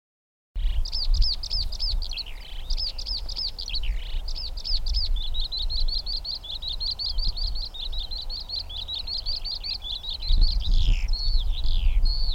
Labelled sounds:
Eurasian Skylark (Alauda arvensis)
- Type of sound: song
- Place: Gmina Szreńsk, mławski, mazowieckie, Poland
- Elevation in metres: 110
- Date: 2019-04-30 07:30